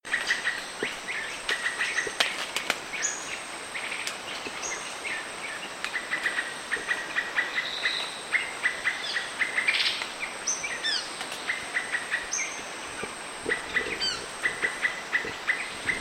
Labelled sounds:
Cinereous Antshrike (Thamnomanes caesius)
- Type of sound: call
- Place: Roura, sentier du Molokoï, French Guiana
- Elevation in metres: 110
- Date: 2017-07-27 15:00